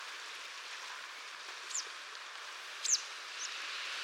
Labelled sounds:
Citrine Wagtail (Motacilla citreola)
- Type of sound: flight call
- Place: Arrondissement de Cherbourg (near Vicq-sur-Mer), Manche, Normandie, France
- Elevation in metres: 0
- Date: 2021-11-08 15:30